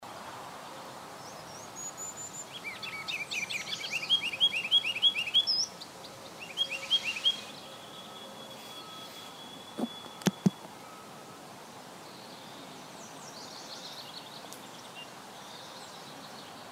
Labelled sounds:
Ruby-crowned Kinglet (Corthylio calendula)
- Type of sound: song
- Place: Leduc County (near New Sarepta), Division No. 11, Alberta, Canada
- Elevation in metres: 750
- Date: 2015-05-25 15:00